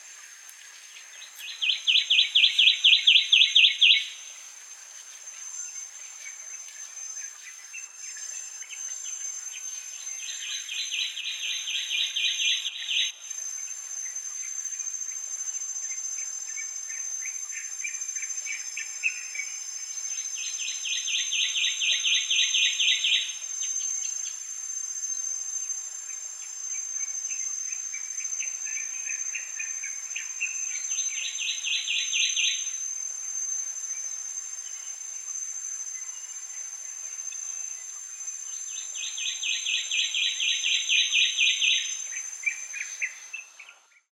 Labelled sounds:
Evergreen Forest Warbler (Bradypterus lopezi)
- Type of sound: song